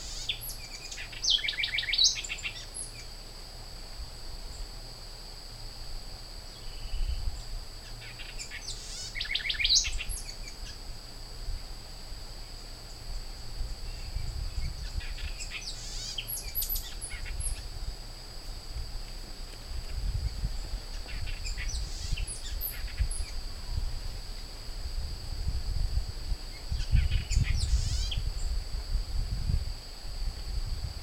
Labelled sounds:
House Wren (Troglodytes aedon)
- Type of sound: song